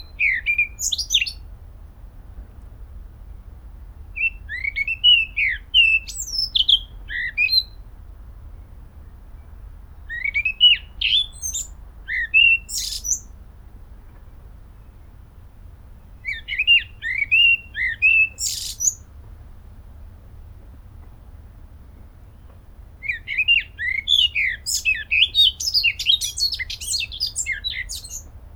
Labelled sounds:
Eurasian Blackcap (Sylvia atricapilla)
- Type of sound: song
- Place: Nago-torbole, Provincia di Trento, Trentino-Alto Adige, Italy
- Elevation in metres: 280
- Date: 2018-06-09 08:15